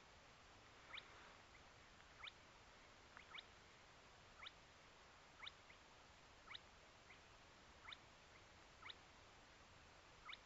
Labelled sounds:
Spotted Crake (Porzana porzana)
- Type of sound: song